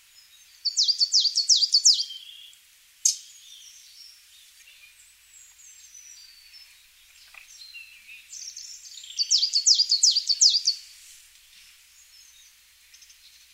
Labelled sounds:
Coal Tit (Periparus ater)
- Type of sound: song